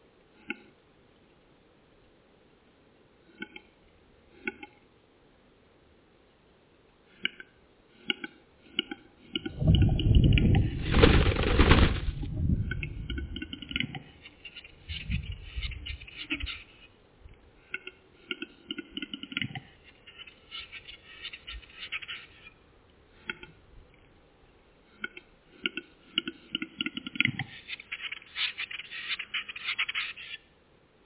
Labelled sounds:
Western Capercaillie (Tetrao urogallus)
- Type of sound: song